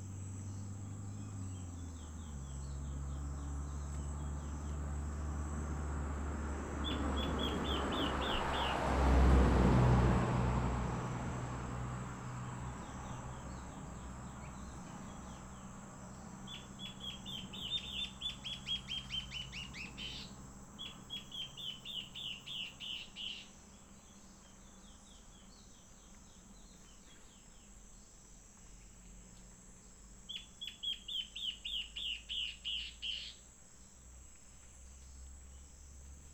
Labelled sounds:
Peruvian Warbling Antbird (Hypocnemis peruviana)
- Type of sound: song